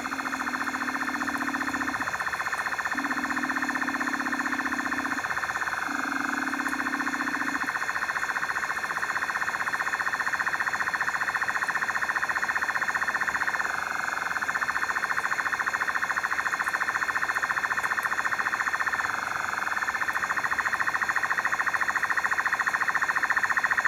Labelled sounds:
Square-tailed Nightjar (Caprimulgus fossii)